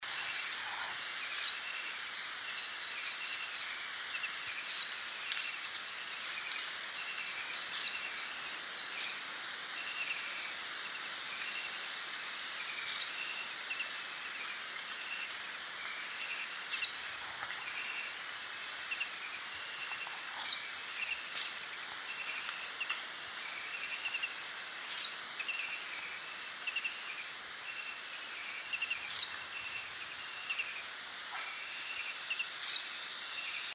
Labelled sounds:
Red-headed Manakin (Ceratopipra rubrocapilla)
- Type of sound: call
- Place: Estação Ecológica de Murici, Murici, Alagoas, Brazil
- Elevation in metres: 540
- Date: 2007-04-17 15:30
- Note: DCB 576-12, calls by a young bird just after leaving the nest, with the female in the background